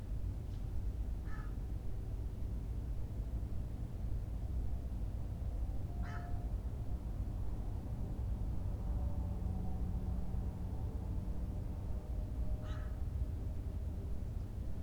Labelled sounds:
Little Egret (Egretta garzetta)
- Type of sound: nocturnal flight call, nocturnal flight call
- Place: Tarnos, Landes, Nouvelle-Aquitaine, France
- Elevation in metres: 40
- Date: 2017-10-04 06:30
- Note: Permanent night recording from my balcony, located in peri-urban context to 5km from the Atlantic coastal, close to the Pyrenees. No filter